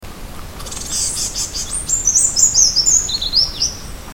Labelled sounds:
Choco Vireo (Vireo masteri)
- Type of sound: call, song
- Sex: female, male
- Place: Cristal, Esmeraldas, Ecuador
- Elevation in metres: 1500
- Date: 2010-05-27 8:00